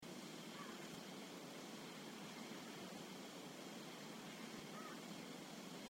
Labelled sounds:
Spot-tailed Sparrowhawk (Accipiter trinotatus)
- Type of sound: call
- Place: Tapakolintang, Sulawesi (near Kotamobagu/Dumoge Bone), Indonesia
- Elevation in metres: 600
- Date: 2014-10-07 09:55